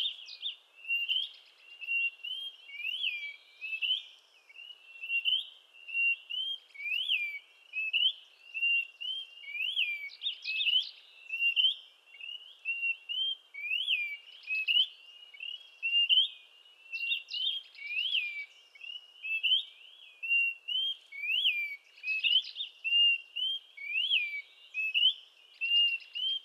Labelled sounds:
Greater Pewee (Contopus pertinax)
- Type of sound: dawn song